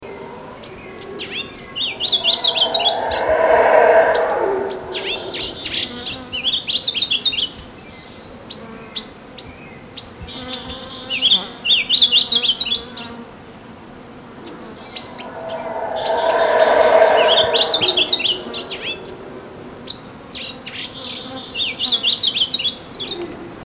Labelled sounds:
Blue Bunting (Cyanocompsa parellina)
- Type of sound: song
- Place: Calakmul, Campeche, Mexico
- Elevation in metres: 270
- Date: 2006-05-06 10:50